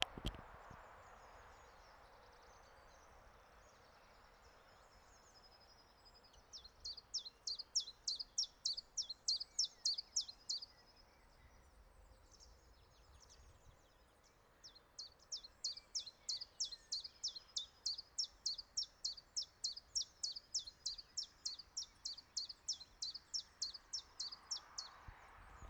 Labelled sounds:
Common Chiffchaff (Phylloscopus collybita)
- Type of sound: song
- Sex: male
- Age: adult
- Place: Pontorson, Manche, Normandie, France
- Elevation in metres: 10
- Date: 2020-04-18 09:00